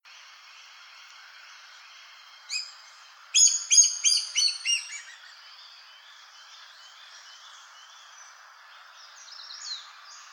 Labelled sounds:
Common Black Hawk (Buteogallus anthracinus)
- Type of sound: song
- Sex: female, male
- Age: adult
- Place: Costa del Este, near Panama City, Panama
- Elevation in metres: 0
- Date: 2020-05-14 07:08